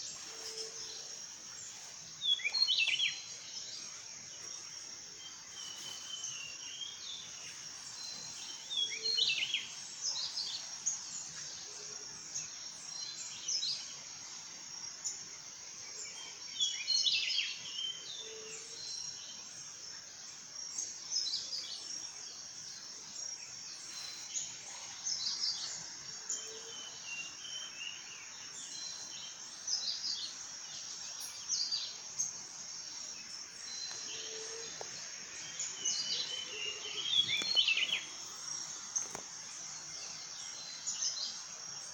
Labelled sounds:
Rufous-breasted Wren (Pheugopedius rutilus)
- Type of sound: song